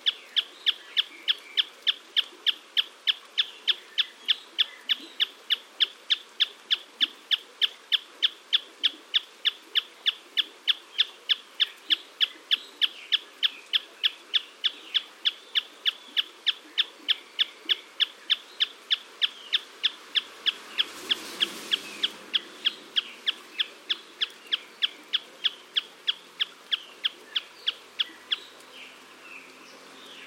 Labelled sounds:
Diamantina Tapaculo (Scytalopus diamantinensis)
- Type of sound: song